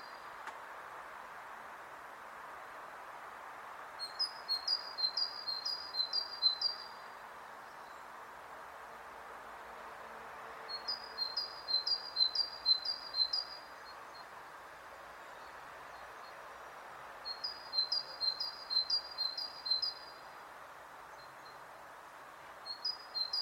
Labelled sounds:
Great Tit (Parus major)
- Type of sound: song